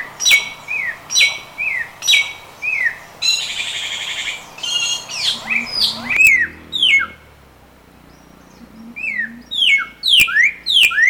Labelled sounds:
Bare-throated Whistler (Pachycephala nudigula)
- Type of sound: song